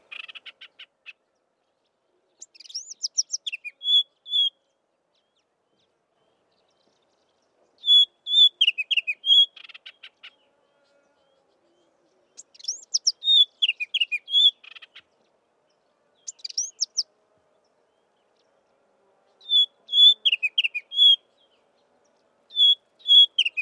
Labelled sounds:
Chestnut-vented Warbler (Curruca subcoerulea)
- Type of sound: song
- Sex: male
- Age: adult
- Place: Makana Local Municipality (near Glen Ambrose), Western District, Eastern Cape, South Africa
- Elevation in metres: 420
- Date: 2021-04-10 11:30
- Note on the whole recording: Bird seen singing while foraging through bushes in the early morning in late summer